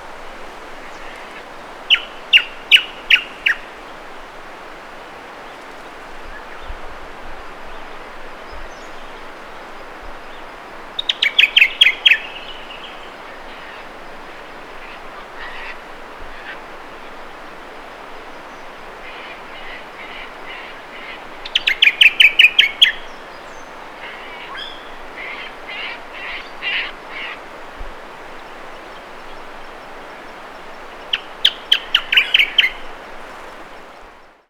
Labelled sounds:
Yellow-faced Honeyeater (Caligavis chrysops)
- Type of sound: call